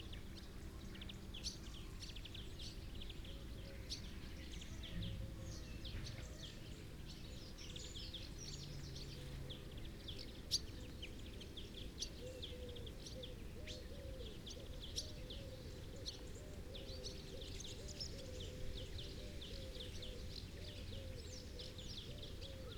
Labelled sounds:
Barn Swallow (Hirundo rustica)
- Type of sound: call, flight call
- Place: Ryedale District (near Helperthorpe), North Yorkshire, England, United Kingdom
- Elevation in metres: 80
- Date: 2015-09-06 09:02
- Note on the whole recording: Swallow calls ... not filtered ... parabolic ... birds feeding over open space ... background noise